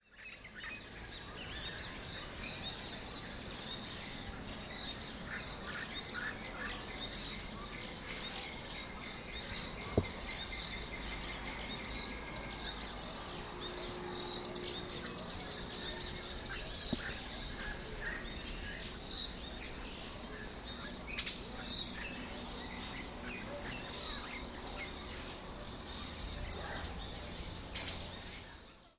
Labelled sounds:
Golden-hooded Tanager (Stilpnia larvata)
- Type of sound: call, song
- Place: Quepos, Puntarenas, Costa Rica
- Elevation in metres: 20
- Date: 2015-07-26 06:00
- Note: Persistent calling (song?) for over 30mins given at dawn by garden